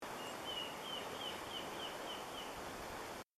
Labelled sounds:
Parker's Antbird (Cercomacroides parkeri)
- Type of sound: song
- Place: Ciudad Bolívar, Antioquia, Colombia
- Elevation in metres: 1500
- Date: 2017-01-25 15:00
- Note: Cercomacra parkeri record taken in Ciudad Bolívar, Antioquia, Colombia, 1500msnm gracias a Diego Calderón por la ID